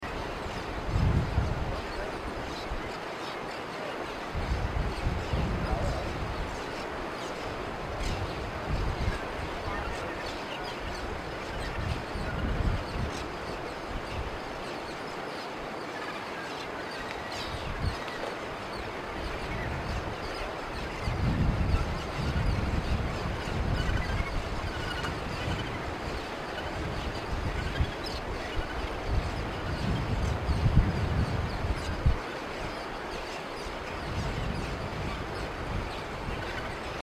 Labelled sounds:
White-fronted Tern (Sterna striata)
- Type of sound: call
- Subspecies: striata
- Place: Muriwai, Auckland, Auckland, New Zealand
- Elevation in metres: 160
- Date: 2013-11-30 12:00
- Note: A colony of nesting birds